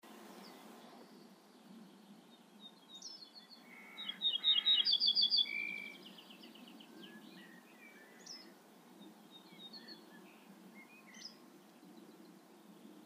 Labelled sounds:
Ortolan Bunting (Emberiza hortulana)
- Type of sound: song
- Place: Niedersachsen, Germany
- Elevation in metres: 30
- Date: 2013-05-19 11:00